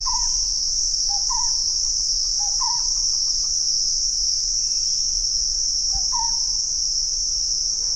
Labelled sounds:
Lineated Barbet (Psilopogon lineatus)
- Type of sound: call
- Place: Satchori National Park, Bangladesh
- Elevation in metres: 80
- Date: 2019-01-01 11:00